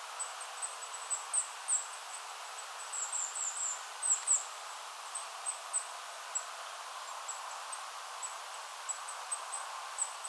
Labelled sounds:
Goldcrest (Regulus regulus)